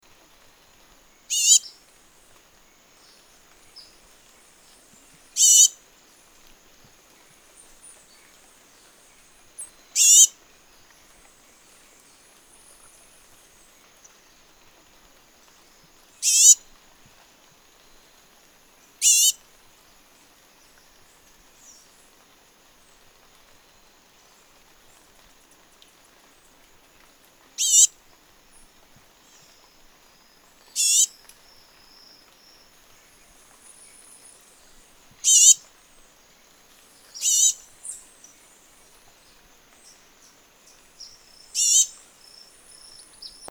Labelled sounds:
Rufous-winged Tanager (Tangara lavinia)
- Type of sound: call
- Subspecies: lavinia
- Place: La Union Road, 6.5 km NW of Alto Tambo, Esmeraldas, Ecuador
- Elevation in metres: 650
- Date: 2011-07-31 09:20
- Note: natural vocalization; calls from a female plumaged bird